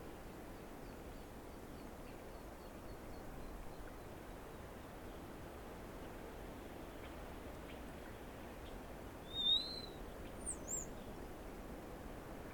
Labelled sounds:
Common Starling (Sturnus vulgaris)